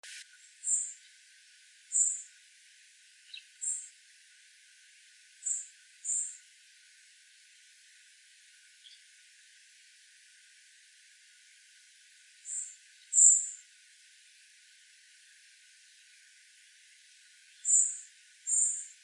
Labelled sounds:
Hawfinch (Coccothraustes coccothraustes)
- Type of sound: call
- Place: Augsburg, Siebenbrunn-Süd north, Germany
- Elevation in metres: 500
- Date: 2017-10-14 12:30